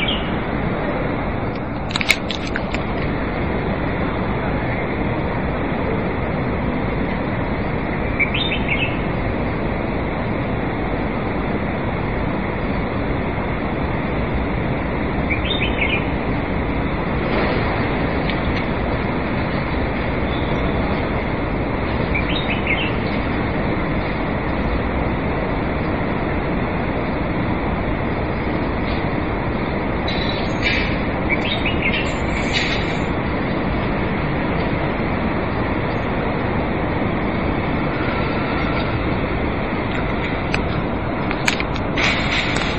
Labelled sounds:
Red-whiskered Bulbul (Pycnonotus jocosus)
- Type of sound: call